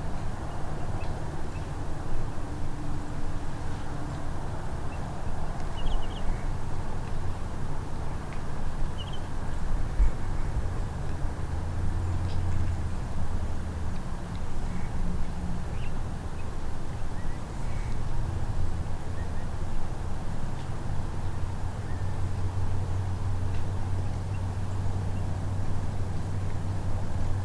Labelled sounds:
Pine Grosbeak (Pinicola enucleator)
- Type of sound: call